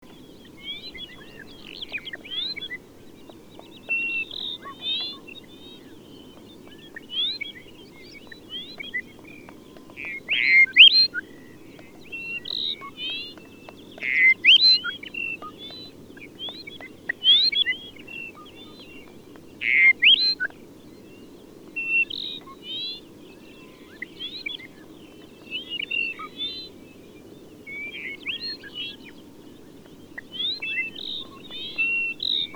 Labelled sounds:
Dupont's Lark (Chersophilus duponti)
- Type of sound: song
- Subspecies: duponti
- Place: Tierra de Sepúlveda (near Sepúlveda), Segovia, Castile and León, Spain
- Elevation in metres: 1000
- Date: 2012-04-05 07:00